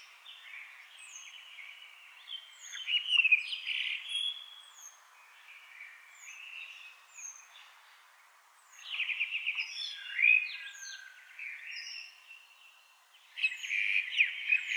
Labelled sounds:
Chinese Blackbird (Turdus mandarinus)